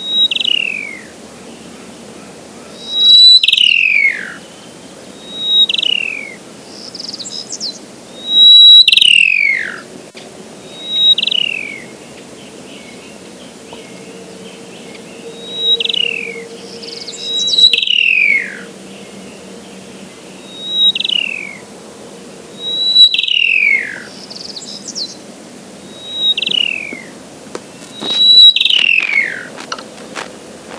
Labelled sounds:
African Rock Pipit (Anthus crenatus)
- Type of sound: song